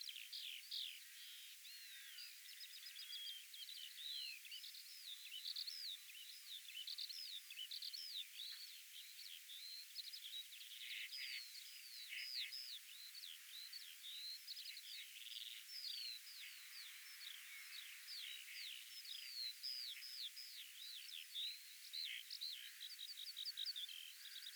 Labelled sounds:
Eurasian Skylark (Alauda arvensis)
- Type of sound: song